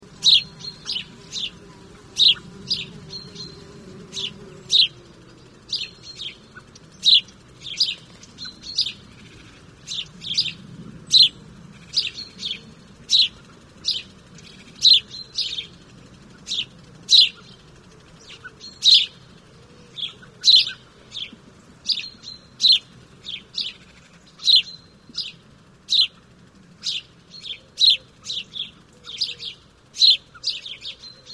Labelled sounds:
House Sparrow (Passer domesticus)
- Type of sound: song
- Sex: male
- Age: adult
- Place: Montesclado, Pallars Sobirà, Catalunya, Spain
- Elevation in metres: 1200
- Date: 2021-07-30 09:00